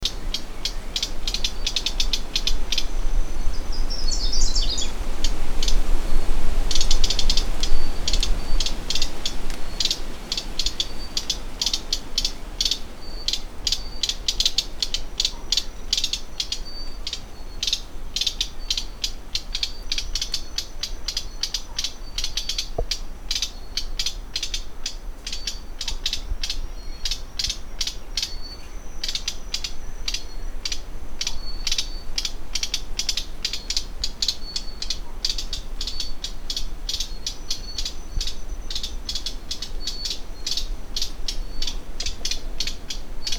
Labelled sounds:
Malagasy Brush Warbler (Nesillas typica)
- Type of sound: song
- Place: Antsirabe, Sambava, Antsiranana Province, Madagascar
- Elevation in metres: 1200
- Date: 2020-10-20 12:45